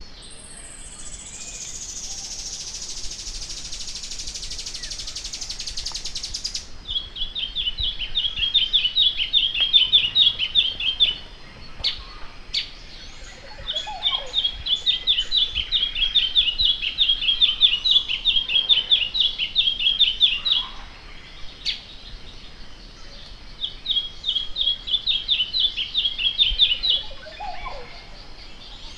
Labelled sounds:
Olive-crowned Yellowthroat (Geothlypis semiflava)
- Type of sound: call, song
- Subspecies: bairdi
- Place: Maquenque lodge, Boca Tapada, Provincia de Heredia, Costa Rica
- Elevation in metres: 30
- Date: 2017-04-10 06:30
- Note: Heard bird singing across the pond, played song to confirm ID and bird flew over me, recorder was on and recording so got this series or long chattering call, followed by song and some alternative tweep calls. Male. Bird seen quite well, black mask, no gray on head